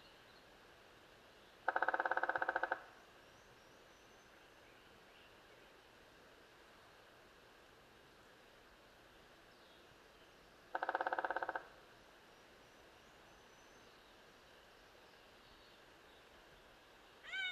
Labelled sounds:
Acorn Woodpecker (Melanerpes formicivorus)